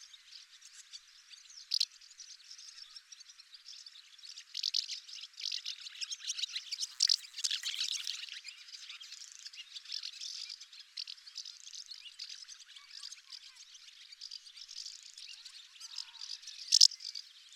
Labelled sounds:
Common House Martin (Delichon urbicum)
- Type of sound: call